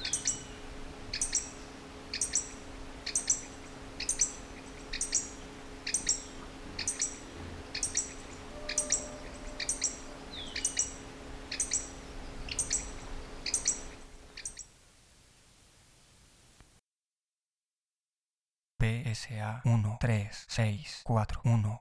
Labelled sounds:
Lesser Violetear (Colibri cyanotus)
- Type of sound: song